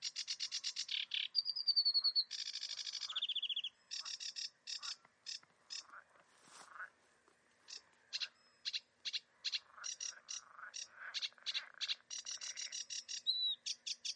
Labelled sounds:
Sedge Warbler (Acrocephalus schoenobaenus)
- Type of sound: song